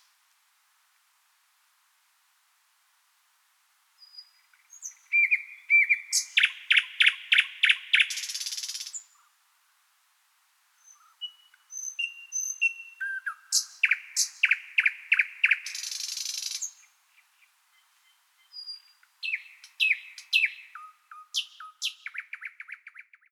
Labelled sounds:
Thrush Nightingale (Luscinia luscinia)
- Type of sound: song